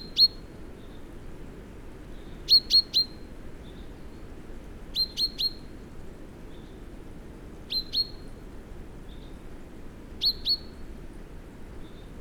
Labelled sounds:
Common Chaffinch (Fringilla coelebs)
- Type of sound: call